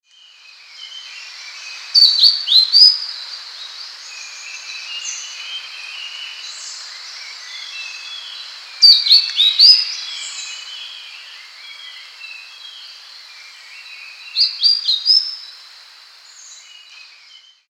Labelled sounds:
Citrine Canary-flycatcher (Culicicapa helianthea)
- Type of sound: song
- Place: Lore Lindu National Park, Sulawesi, Indonesia
- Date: 1999-09-13